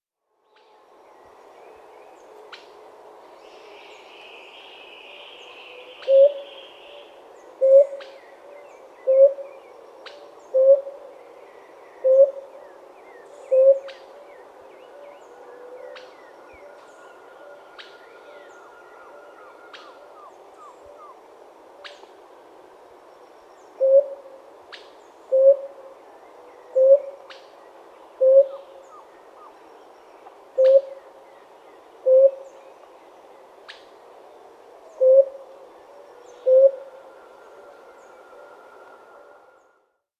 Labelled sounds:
Blue Ground Dove (Claravis pretiosa)
- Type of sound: song
- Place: Morro de Calzada, San Martín, Peru
- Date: 2008-01-01 07:00
- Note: ID certainty 100%. (Archiv. tape 524 side A track 81 seq. B)